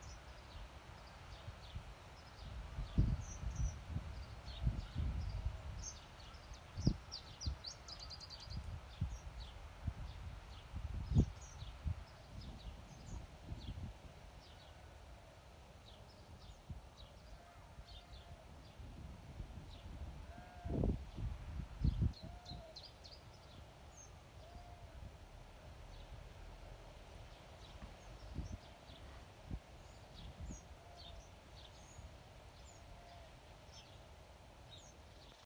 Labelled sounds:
Iberian Chiffchaff (Phylloscopus ibericus)
- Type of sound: song